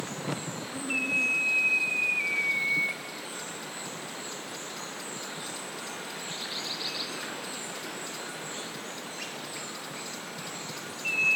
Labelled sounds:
Great Jacamar (Jacamerops aureus)
- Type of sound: song
- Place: Santos Mercado (near Mil Kilos), Federico Roman, Departamento de Pando, Bolivia
- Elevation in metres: 150
- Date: 2021-09-30 08:53